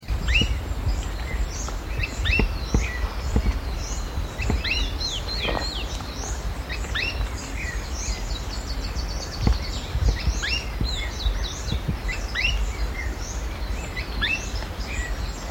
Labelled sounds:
Azara's Spinetail (Synallaxis azarae)
- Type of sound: song
- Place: Cajanuma, Podocarpus NP, Ecuador
- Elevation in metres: 2500
- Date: 1999-10-10 11:00